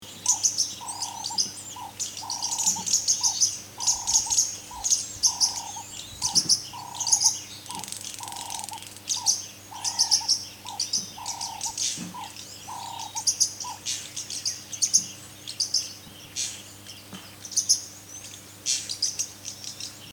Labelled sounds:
Yellow-billed Oxpecker (Buphagus africanus)
- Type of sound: begging call, call
- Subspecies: africanus
- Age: adult
- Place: Sabie Game Reserve (near Sabie Park), Ehlanzeni District Municipality, Mpumalanga, South Africa
- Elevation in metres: 320
- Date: 2020-03-23 15:00
- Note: This recording consists of three mature nestlings (2 days prior to fledging), begging at the nest entrance in the company of two adult birds which had arrived with food. The track includes response calls by one adult. Vegetation type: Mixed Combretum / Marula Woodland